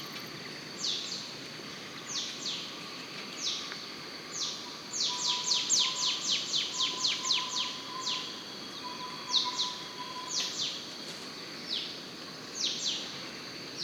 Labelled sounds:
Mountain Bulbul (Ixos mcclellandii)
- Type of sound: call